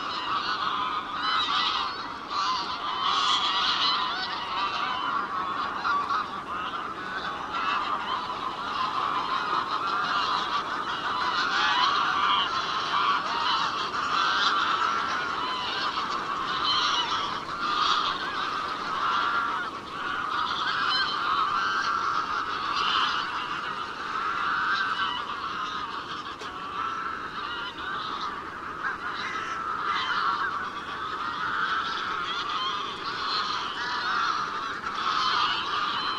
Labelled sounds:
Greylag Goose (Anser anser)
- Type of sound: call